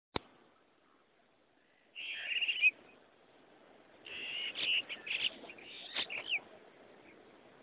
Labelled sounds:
Brahminy Starling (Sturnia pagodarum)
- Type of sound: call
- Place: Rajkot, India